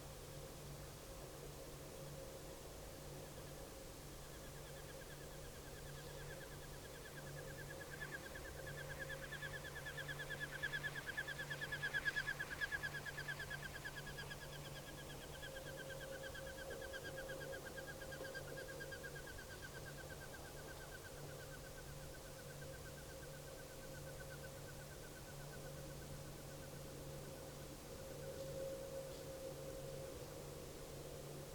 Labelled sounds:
Common Goldeneye (Bucephala clangula)
- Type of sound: flight call
- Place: Tjele, Viborg Municipality, Central Denmark Region, Denmark
- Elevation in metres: 10
- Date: 2021-11-30 00:00